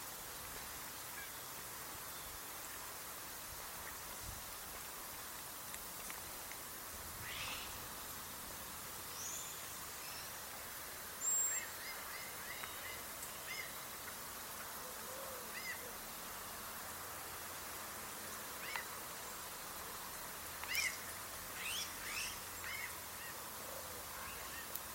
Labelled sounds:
Iberian Magpie (Cyanopica cooki)
- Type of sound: song